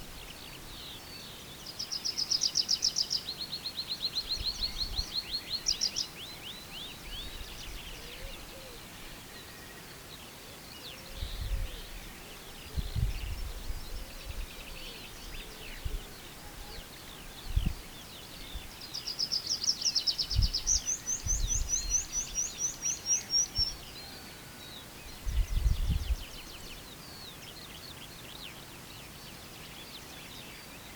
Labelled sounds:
Tree Pipit (Anthus trivialis)
- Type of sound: song